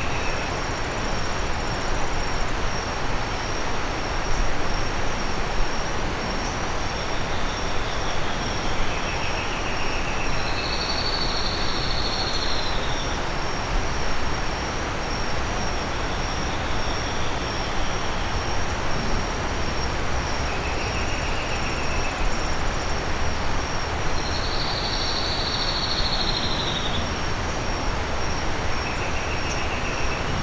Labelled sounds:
Spot-winged Antbird (Myrmelastes leucostigma)
- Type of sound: song